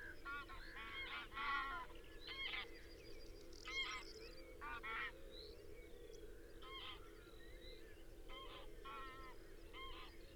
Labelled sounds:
Greylag Goose (Anser anser)